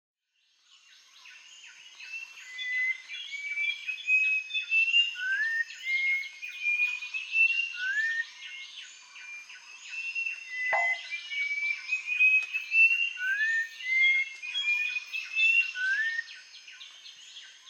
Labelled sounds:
Sooty-capped Babbler (Malacopteron affine)
- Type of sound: song
- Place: Swamp loop. Taman Negara, Pahang, Malaysia
- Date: 2014-06-05 07:00